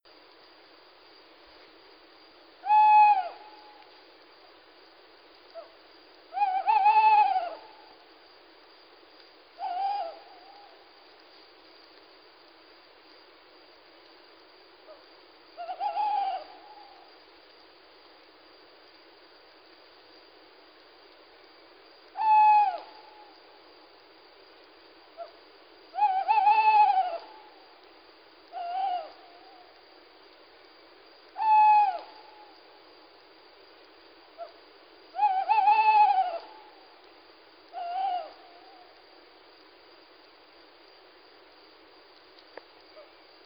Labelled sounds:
Tawny Owl (Strix aluco)
- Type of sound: duet, song
- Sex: female, male
- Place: La Puebla del Río, Sevilla, Andalucía, Spain
- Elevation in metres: 5
- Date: 2015-09-02 23:30
- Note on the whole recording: Pareja de cárabos cantando a dúo, emitiendo los mismos tonos macho y hembra, ya fuera de la época de reproducción. Estaban en los árboles de ribera que crecen a las orillas del río Guadalquivir. Nótese como no cantan realmente a dúo, en el sentido de responderse el uno al otro, si no que hembra y macho tienen su propio ritmo de canto y pausas, parece que de forma independiente el uno del otro, llegando unas veces a cantar a la vez, para luego ir desfasando de nuevo. Por tanto parece que los dos emiten ese canto dirigido a otras parejas, quizás estableciendo su territorio, más que una comunicación entre ambos. Pair of tawny owls singing in duet, making the same tones, both male and female, out of the breeding season. They were perching in the riverbank trees of Guadalquivir river. Note here they don't sing really in a duet, in the sense of replying one another, but male and female have their own rhythm of tones and pauses independently, so they can reach a moment in which they sing at the same times, and after a few calls they mismatch again. Therefore it should be more correct to think they sing for their territory, sending a message to other pairs, instead of being a communication between them